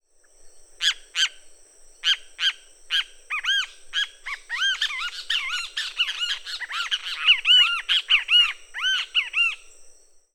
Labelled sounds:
Great Kiskadee (Pitangus sulphuratus)
- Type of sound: duet
- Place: Welder Wildlife Refuge, San Patricio County, Texas, United States
- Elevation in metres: 12
- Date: 2008-05-31 07:30